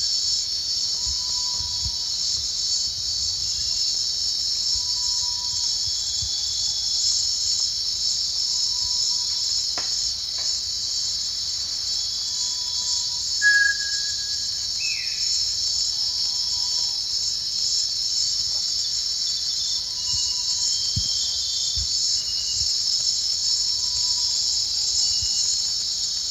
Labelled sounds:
Bartlett's Tinamou (Crypturellus bartletti)
- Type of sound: song